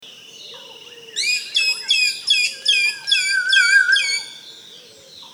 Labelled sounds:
Red-cheeked Parrot (Geoffroyus geoffroyi)
- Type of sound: flight call
- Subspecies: timorlaoensis
- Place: Tanimbar Islands: Site 1 Yamdena, Maluku, Indonesia
- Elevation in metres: 60
- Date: 2013-10-28 17:00